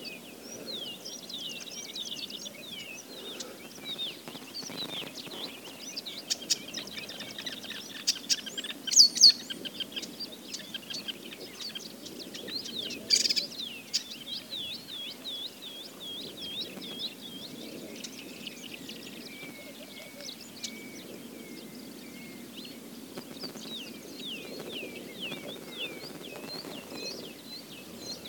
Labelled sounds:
Dusky Sunbird (Cinnyris fuscus)